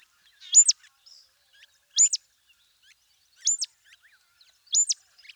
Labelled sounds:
Bridled Sparrow (Peucaea mystacalis)
- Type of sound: call
- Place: San Pablo Etla, San Pablo Etla, Oaxaca, Mexico
- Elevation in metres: 1700
- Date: 2021-05-04 08:00